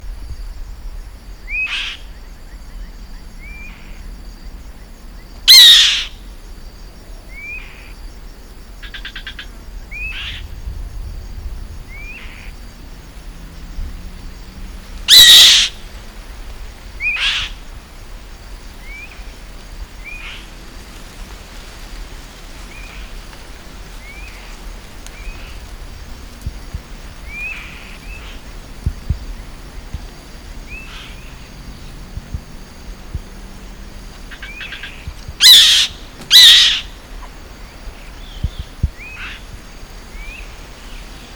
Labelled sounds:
Black-winged Kite (Elanus caeruleus)
- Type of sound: alarm call
- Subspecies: hypoleucus
- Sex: female, male
- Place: Darul Makmur, Nagan Raya, Aceh, Indonesia
- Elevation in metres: 30
- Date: 2013-11-28 17:51
- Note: two birds defending their nest against monitor lizard climbing their nest tree